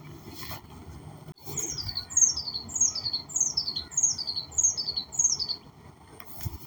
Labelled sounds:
White-browed Scrubwren (Sericornis frontalis)
- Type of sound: song
- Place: Moggill, Brisbane City, Queensland, Australia
- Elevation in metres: 20
- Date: 2023-10-16 10:00